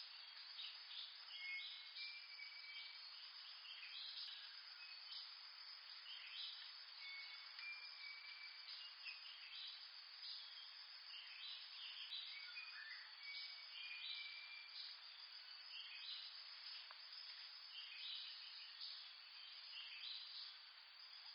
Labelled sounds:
Pavonine Cuckoo (Dromococcyx pavoninus)
- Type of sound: song
- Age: adult
- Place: Mistrató, Risaralda, Reserva el Sutu, Colombia
- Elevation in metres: 1730
- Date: 2021-01-31 09:30